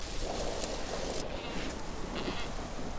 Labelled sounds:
White-faced Ibis (Plegadis chihi)
- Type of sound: call
- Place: Taim area, Rio Grande do Sul, Brazil
- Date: 2005-08-08 13:00
- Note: ID certainty 100%. (Archiv. tape 382 side A track 6 seq. A)